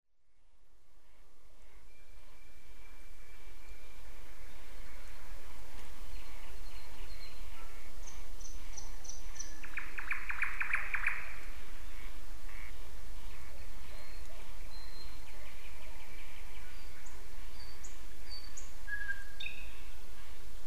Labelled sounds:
Thrush Nightingale (Luscinia luscinia)
- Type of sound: song
- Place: Biebrza National Park (near Gugny), Podlaskie Voivodeship, Poland
- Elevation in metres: 110
- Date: 2022-05-15 00:00
- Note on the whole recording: Recorded with Song Meter SM4 Acoustic Recorder